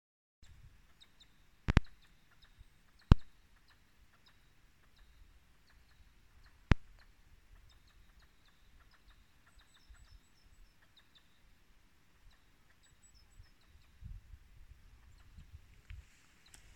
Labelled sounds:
Peregrine Falcon (Falco peregrinus)
- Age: adult
- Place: Monieux, Vaucluse, Provence-Alpes-Côte d'Azur, France
- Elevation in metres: 850
- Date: 2021-04-03 15:30